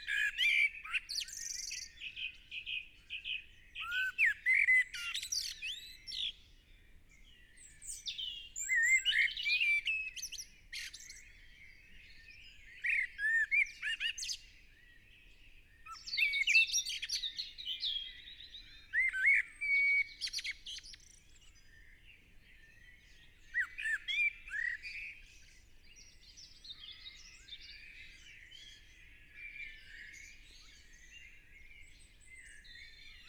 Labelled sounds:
Common Blackbird (Turdus merula)
- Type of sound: song